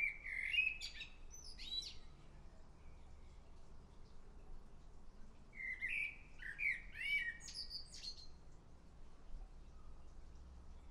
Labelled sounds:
Common Blackbird (Turdus merula)
- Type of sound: song